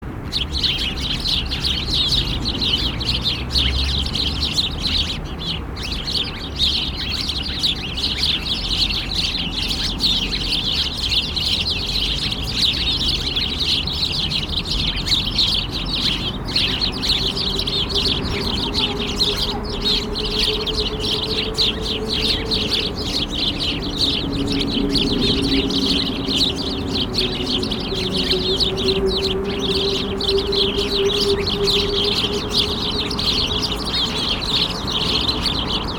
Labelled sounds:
House Sparrow (Passer domesticus)
- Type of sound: choral singing
- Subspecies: domesticus
- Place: Cheboksary, gorod Cheboksary, Республика Чувашская - Чувашия, Russian Federation
- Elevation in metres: 190
- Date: 2015-03-19 12:30